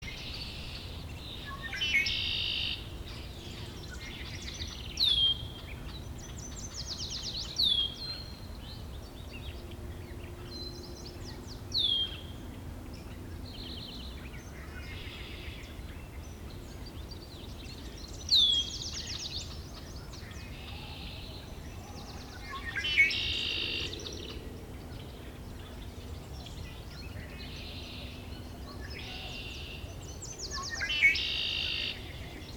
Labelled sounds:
Red-winged Blackbird (Agelaius phoeniceus)
- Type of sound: call, song
- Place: Oyster Bay, Nassau, New York, United States
- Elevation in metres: 10
- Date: 2015-05-03 09:00